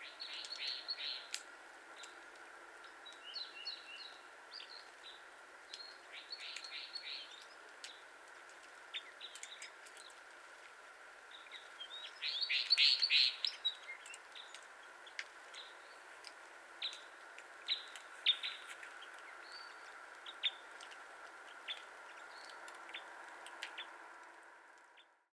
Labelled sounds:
Red Crossbill (Loxia curvirostra)